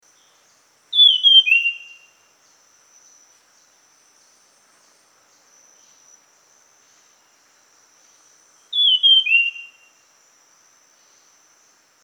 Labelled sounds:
White-breasted Wood Wren (Henicorhina leucosticta)
- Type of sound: song
- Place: Braulio Carillo NP, San José, Costa Rica
- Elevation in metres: 480
- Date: 2019-01-30